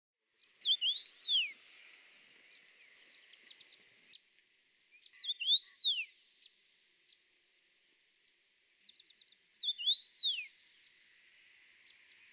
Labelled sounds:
Common Rosefinch (Carpodacus erythrinus)
- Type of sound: song
- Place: Beishan National Forest Park, Qinghai, China
- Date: 2019-07-06 07:00